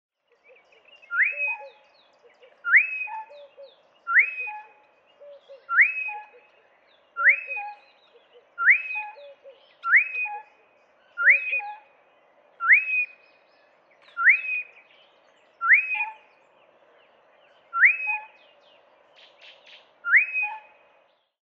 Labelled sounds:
Southern Boubou (Laniarius ferrugineus)
- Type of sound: song
- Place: St Lucia area, Kwazulu-Natal, South Africa
- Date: 2014-11-02 06:00